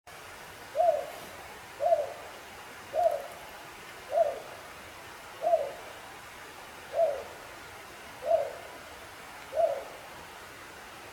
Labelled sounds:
Rufous-banded Owl (Strix albitarsis)
- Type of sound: song
- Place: Guasca, Cundinamarca, Colombia
- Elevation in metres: 2900
- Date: 2017-01-08 19:30